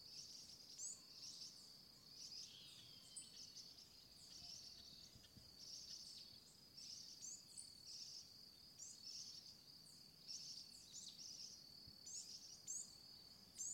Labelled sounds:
Flame-crested Tanager (Loriotus cristatus)
- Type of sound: call